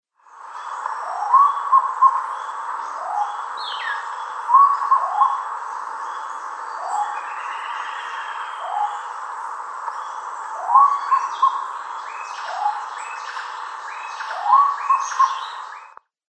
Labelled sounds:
Dusky Pigeon (Patagioenas goodsoni)
- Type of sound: call, song
- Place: Rio Palenque, Los Ríos, Ecuador
- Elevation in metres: 150
- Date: 1993-12-20
- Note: ID certainty 100%. (Archiv. tape 23 side A track 13 seq. B)